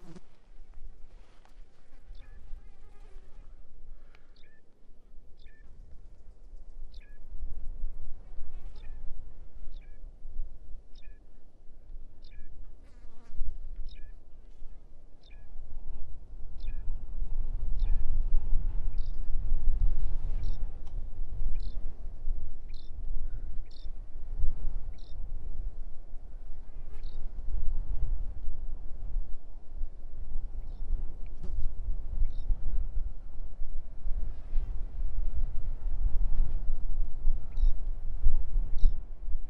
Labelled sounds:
Iberian Grey Shrike (Lanius meridionalis)